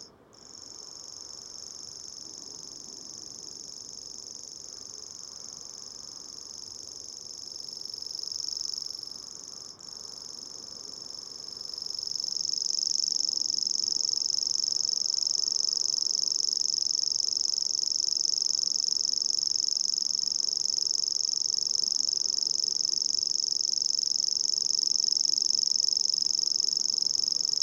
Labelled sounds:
Common Grasshopper Warbler (Locustella naevia)
- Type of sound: song